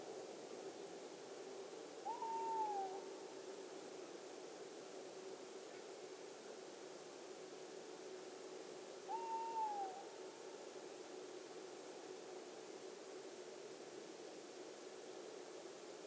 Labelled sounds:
Tawny Owl (Strix aluco)
- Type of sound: song
- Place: Orp-Jauche, Brabant Wallon, Wallonie, Belgium
- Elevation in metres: 100
- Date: 2021-08-25 01:23